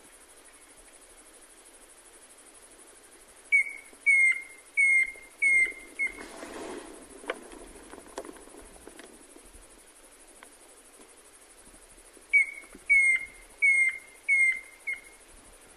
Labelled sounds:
Muisca Antpitta (Grallaria rufula)
- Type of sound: song?